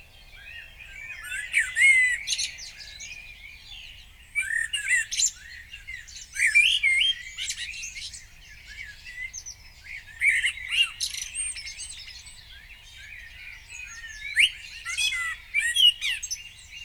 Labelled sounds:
Common Blackbird (Turdus merula)
- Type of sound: song